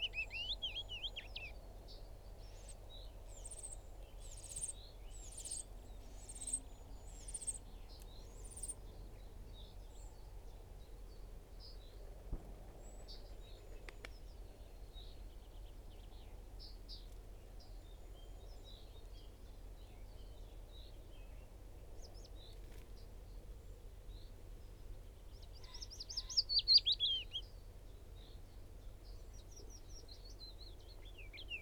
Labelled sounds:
Willow Warbler (Phylloscopus trochilus)